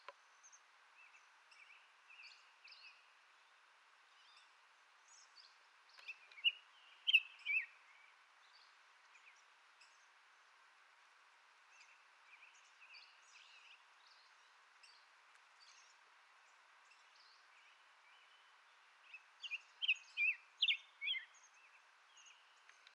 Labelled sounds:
Black-headed Grosbeak (Pheucticus melanocephalus)
- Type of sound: song